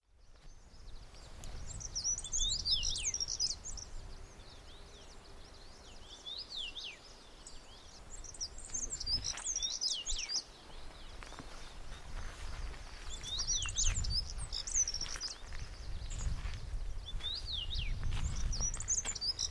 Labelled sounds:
Black-throated Accentor (Prunella atrogularis)
- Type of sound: song
- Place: Almaty, Karasay District, Almaty Province, Kazakhstan
- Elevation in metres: 2300
- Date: 2017-06-25 07:00
- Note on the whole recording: Bird singing from top of low, scrubby bush in roadside clearing. Also Common Rosefinch audible